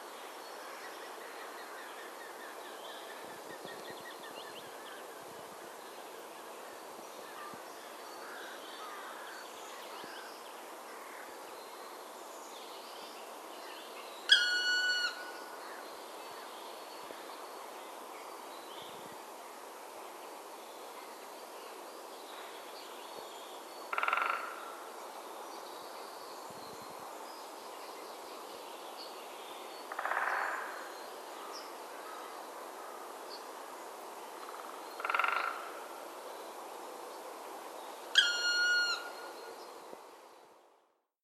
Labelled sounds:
Black Woodpecker (Dryocopus martius)
- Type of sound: call